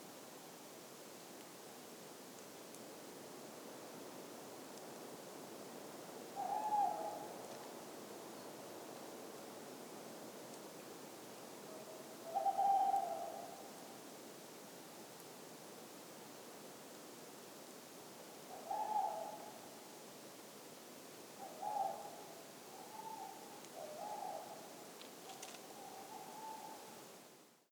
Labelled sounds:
Tawny Owl (Strix aluco)
- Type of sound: song